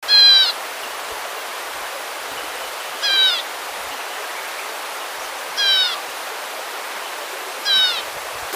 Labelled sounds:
Ashy Prinia (Prinia socialis)
- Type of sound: call
- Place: Pothumedu, Munnar, Kerala, India
- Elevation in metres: 1600
- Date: 2006-02-14 08:00